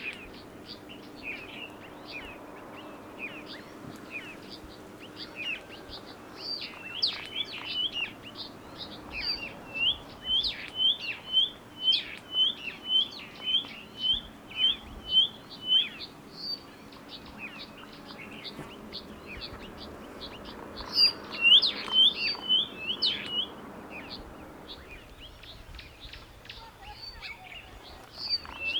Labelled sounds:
Western Black-headed Batis (Batis erlangeri)